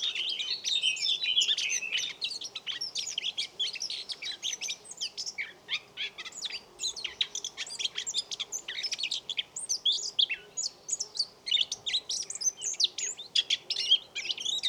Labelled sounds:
Eurasian Blackcap (Sylvia atricapilla)
- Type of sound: subsong